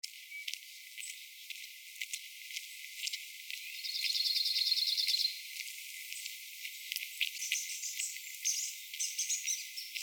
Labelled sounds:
Cirl Bunting (Emberiza cirlus)
- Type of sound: song
- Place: Kiten, Primorsko, Burgas, Bulgaria
- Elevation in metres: 10
- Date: 2016-07-14 07:30